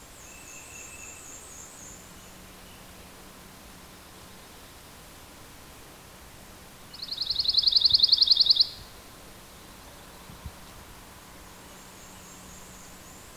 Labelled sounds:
Pine Warbler (Setophaga pinus)
- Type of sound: song